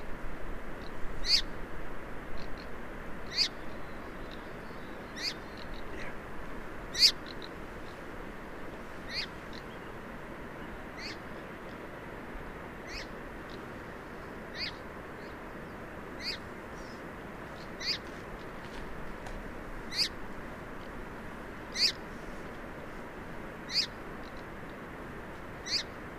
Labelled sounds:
Red-mantled Rosefinch (Carpodacus rhodochlamys)
- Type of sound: call